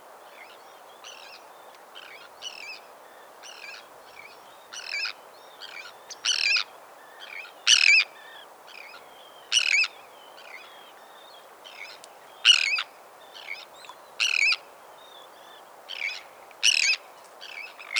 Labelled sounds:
Sandwich Tern (Thalasseus sandvicensis)
- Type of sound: flight call